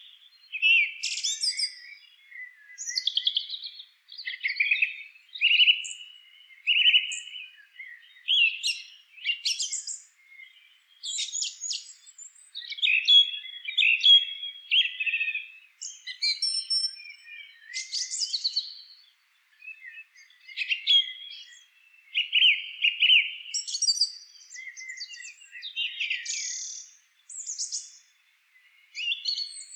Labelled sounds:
Song Thrush (Turdus philomelos)
- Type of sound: song